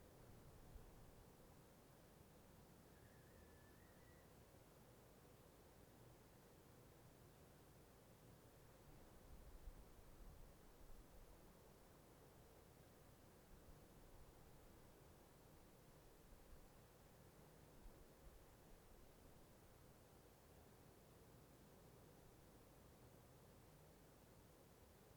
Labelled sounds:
Western Barn Owl (Tyto alba)
- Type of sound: call